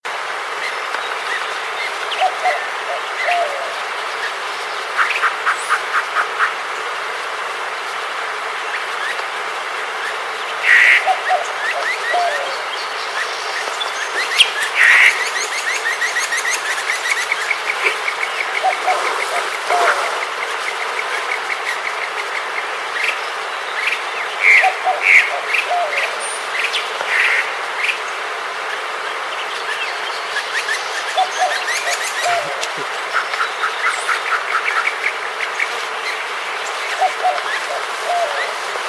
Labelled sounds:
Nutting's Flycatcher (Myiarchus nuttingi)
- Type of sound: call, territorial aggression calls
- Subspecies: inquietus
- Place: Sandy Wash, Bill Williams River National Wildlife Refuge, Mohave County, Arizona, United States
- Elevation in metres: 150
- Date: 2015-06-15 07:00